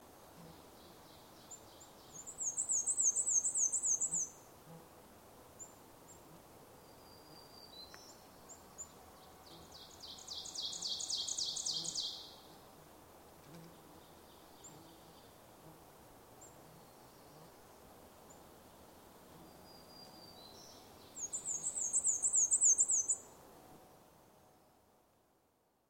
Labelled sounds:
Black-and-white Warbler (Mniotilta varia)
- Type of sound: call, song
- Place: October Mountain State Forest, Washington, Berkshire County, Massachusetts, United States
- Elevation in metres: 550
- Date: 2018-05-07 09:00
- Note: While foraging